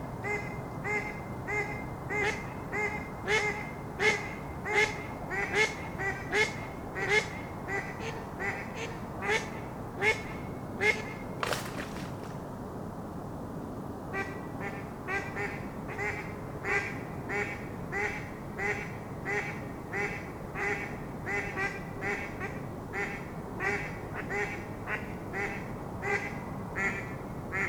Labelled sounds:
Mallard (Anas platyrhynchos)
- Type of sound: autumn call